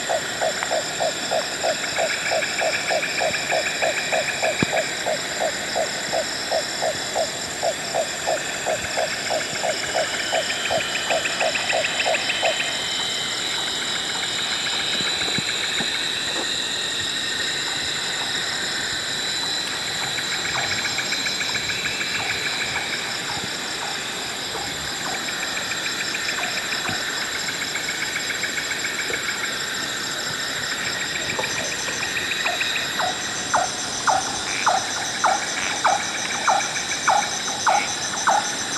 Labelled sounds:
Large-tailed Nightjar (Caprimulgus macrurus)
- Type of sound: call
- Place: Andulau Forest Reserve, Belait, Brunei
- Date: 2021-05-20 18:42
- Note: Two birds calling. Acknowledgements: I took this sound recording during a fieldwork as a member of the Avian Evolution Lab from the National University of Singapore. Also thanks to Laura and Ulmar for coordinating the fieldwork